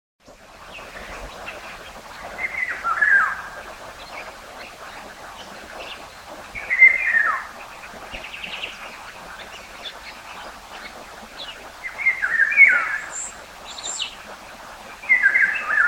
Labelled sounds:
Eurasian Golden Oriole (Oriolus oriolus)
- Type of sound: song
- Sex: male
- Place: Lippitte, Strelcha, Pazardzhik Province, Bulgaria
- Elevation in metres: 480
- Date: 2015-05-26 17:14